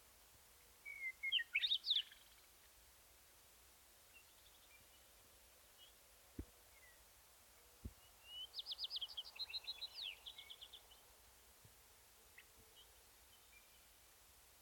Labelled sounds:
Western Meadowlark (Sturnella neglecta)